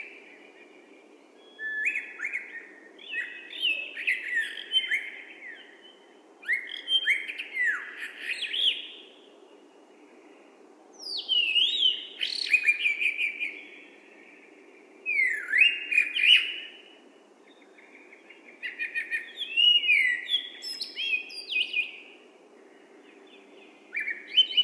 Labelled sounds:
Chinese Blackbird (Turdus mandarinus)
- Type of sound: dawn song